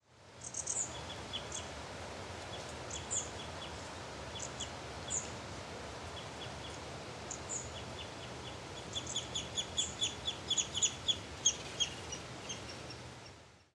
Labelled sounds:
Parrot Crossbill (Loxia pytyopsittacus)
- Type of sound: flight call
- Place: Kåddis, Umeå, Västerbottens län, Sweden
- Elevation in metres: 60
- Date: 2023-07-13 06:00
- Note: SNR 21dB (ISO/ITU). Call type N21